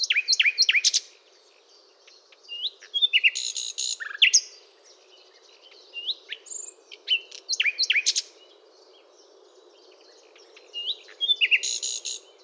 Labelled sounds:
Common Nightingale (Luscinia megarhynchos)
- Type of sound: song